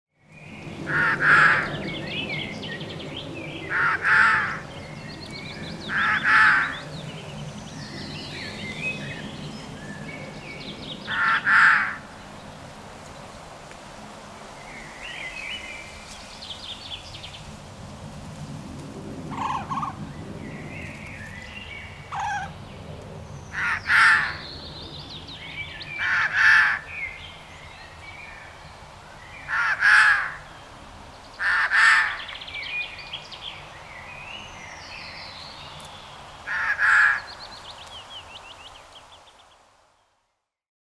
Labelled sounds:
Eurasian Jay (Garrulus glandarius)
- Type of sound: call
- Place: Hanikka, Espoo, Uusimaa, Finland
- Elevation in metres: 0
- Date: 2014-05-31 18:00
- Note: Same as on XC180381